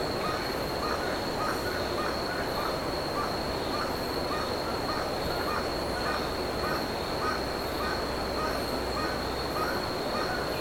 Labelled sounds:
Crimson-rumped Toucanet (Aulacorhynchus haematopygus)